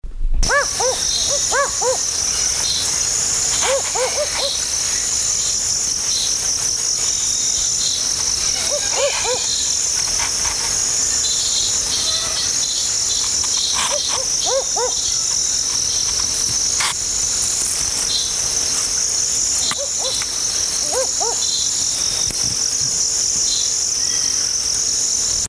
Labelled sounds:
Barking Owl (Ninox connivens)
- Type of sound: song
- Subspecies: peninsularis
- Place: Wollemi National Park (near Nullo Mountain), New South Wales, Australia
- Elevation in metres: 650
- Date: 1988-10-22 20:00